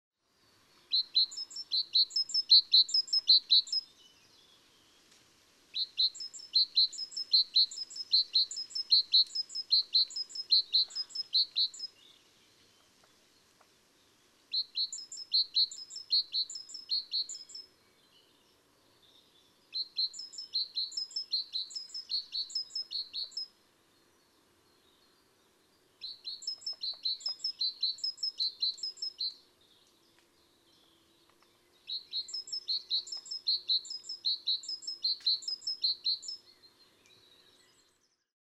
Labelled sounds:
Great Tit (Parus major)
- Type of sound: song
- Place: Zemst, Vlaams-Brabant, Vlaanderen, Belgium
- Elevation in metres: 10
- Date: 2019-03-22 14:30